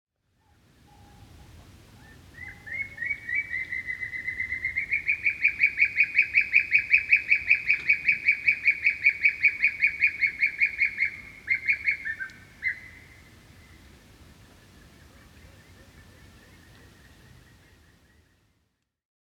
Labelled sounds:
Spotted Thick-knee (Burhinus capensis)
- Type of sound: song
- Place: Northern Tuli Game Reserve, Botswana
- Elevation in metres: 550
- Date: 2023-09-08 05:00